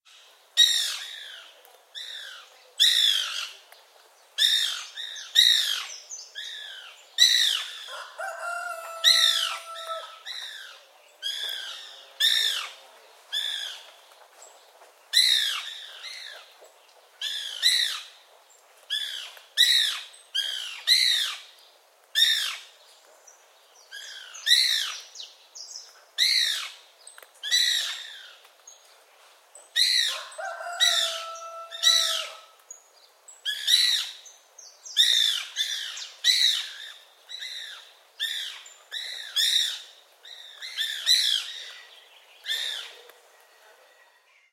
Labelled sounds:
White Woodpecker (Melanerpes candidus)
- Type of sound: call
- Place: Eldorado, Mato Grosso do Sul state, Brazil
- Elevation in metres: 340
- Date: 2009-02-24 15:54